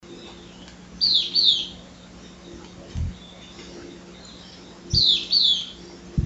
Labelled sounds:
Grey-breasted Flycatcher (Lathrotriccus griseipectus)
- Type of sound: call
- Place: El Tutumo, Peru
- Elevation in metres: 350
- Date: 2009-12-18 8:00